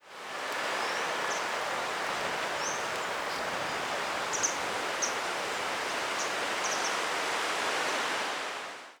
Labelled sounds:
Grey Wagtail (Motacilla cinerea)
- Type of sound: flight call
- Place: Centre de Camping, Ain Soltane, Ghardimaou, Gouvernorat de Jendouba, Tunisia
- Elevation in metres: 750
- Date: 2016-02-23 10:20